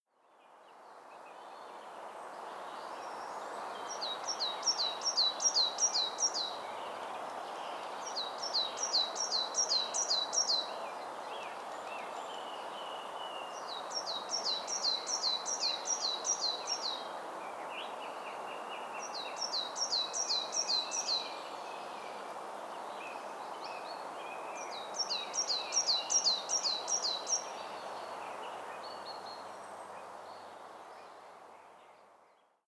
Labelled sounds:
Coal Tit (Periparus ater)
- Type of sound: song
- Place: Mustavuori, Helsinki, Uusimaa, Finland
- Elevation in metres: 20
- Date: 2020-04-08 09:00